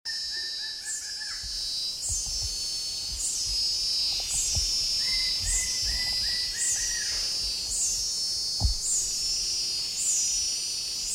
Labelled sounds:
Mouse-colored Antshrike (Thamnophilus murinus)
- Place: PNN Chiribiquete, cunaré- Amú, Colombia
- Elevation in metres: 350
- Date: 2001-01-02